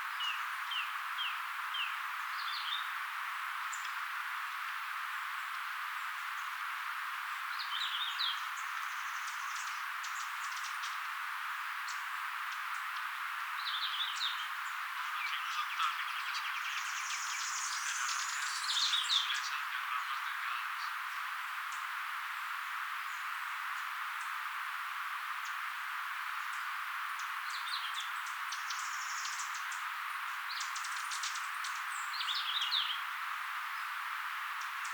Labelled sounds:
Ashy-throated Bush Tanager (Chlorospingus canigularis)
- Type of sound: song